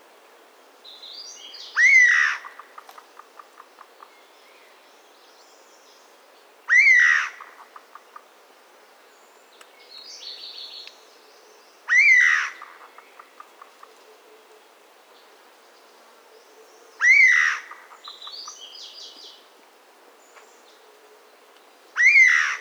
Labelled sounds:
Chinese Bamboo Partridge (Bambusicola thoracicus)